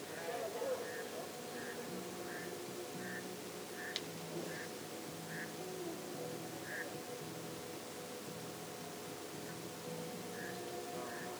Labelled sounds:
Mallard (Anas platyrhynchos)
- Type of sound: nocturnal flight call